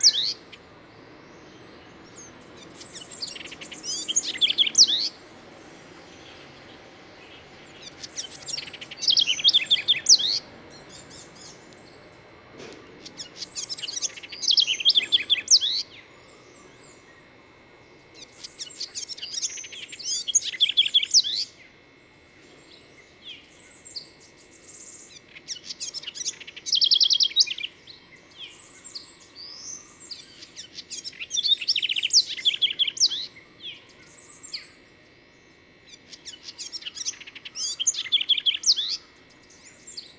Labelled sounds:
House Wren (Troglodytes aedon)
- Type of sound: song